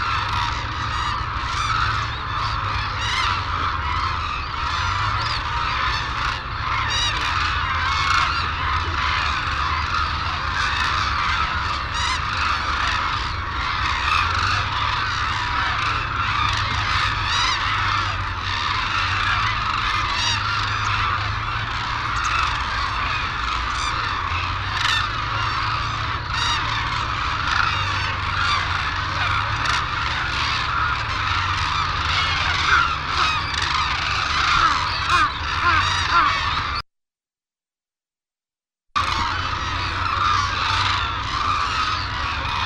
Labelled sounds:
Hooded Crane (Grus monacha)